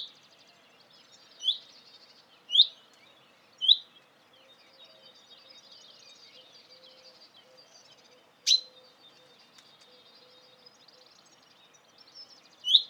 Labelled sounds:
Common Chaffinch (Fringilla coelebs)
- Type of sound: call